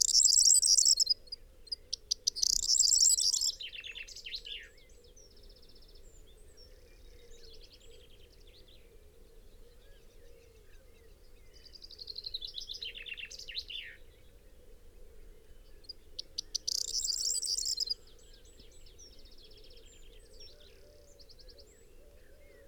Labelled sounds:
Corn Bunting (Emberiza calandra)
- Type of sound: song
- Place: Ryedale District (near Helperthorpe), North Yorkshire, England, United Kingdom
- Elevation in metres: 80
- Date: 2018-06-02 05:02